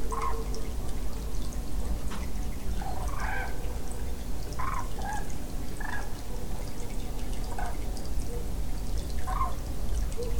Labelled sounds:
Common Crane (Grus grus)